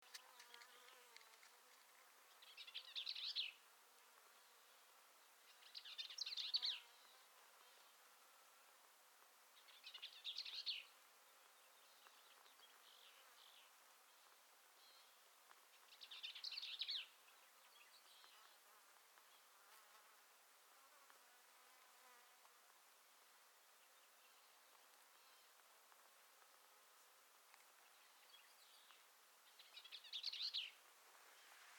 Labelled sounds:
Bell's Vireo (Vireo bellii)
- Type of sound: song
- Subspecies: arizonae
- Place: Chino Canyon, Santa Cruz County, Arizona, United States
- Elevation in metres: 1100
- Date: 2016-04-27 10:00